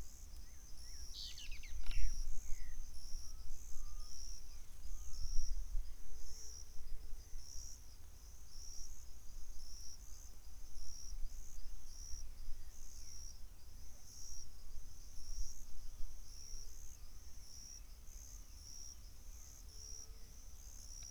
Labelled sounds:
Mouse-colored Tyrannulet (Phaeomyias murina)
- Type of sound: song
- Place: Campos de Júlio, State of Mato Grosso, Brazil
- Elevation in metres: 460
- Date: 2022-10-25 18:00